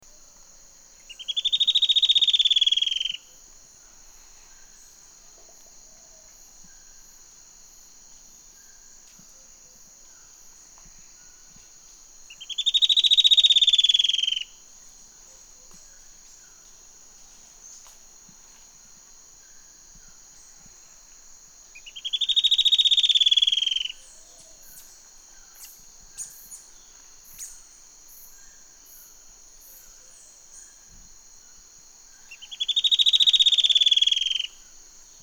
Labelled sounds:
Yellow-breasted Antwren (Herpsilochmus axillaris)
- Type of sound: song
- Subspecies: aequatorialis
- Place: Wildsumaco, 5km NW Guagua Sumaco, Napo, Ecuador
- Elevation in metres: 1300
- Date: 2011-01-27 10:00